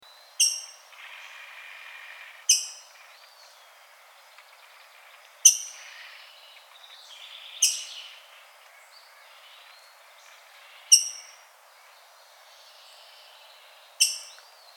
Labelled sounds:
Rose-breasted Grosbeak (Pheucticus ludovicianus)
- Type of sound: call
- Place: Newton Hills SP, Lincoln Co., South Dakota, United States
- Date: 2007-06-10 10:30